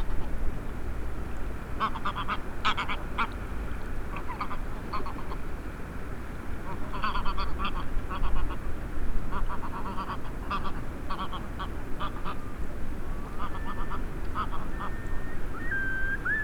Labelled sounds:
Greylag Goose (Anser anser)